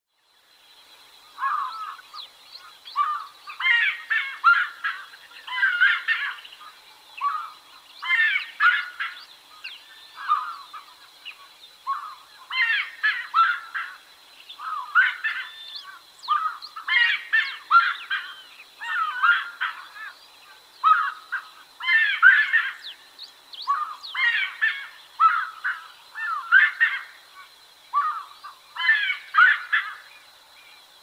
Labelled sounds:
Giant Wood Rail (Aramides ypecaha)
- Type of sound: song
- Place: Reserva Otamendi, Campana, Buenos Aires, Argentina
- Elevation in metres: 20
- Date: 2001-11-25